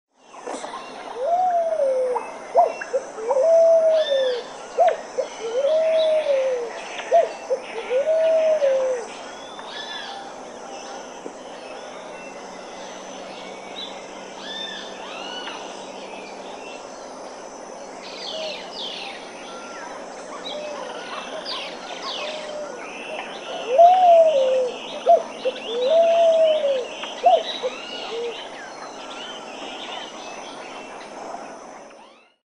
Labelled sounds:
Pale-vented Pigeon (Patagioenas cayennensis)
- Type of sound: song